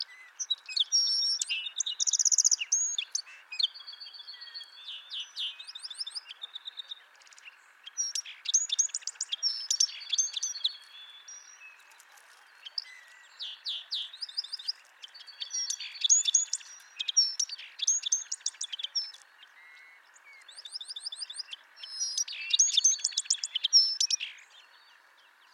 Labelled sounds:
Song Sparrow (Melospiza melodia)
- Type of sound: song
- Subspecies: mexicana
- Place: Parque Estatal Sierra Morelos, Toluca de Lerdo, Toluca, Estado de México, Mexico
- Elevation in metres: 2700
- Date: 2022-02-14 07:30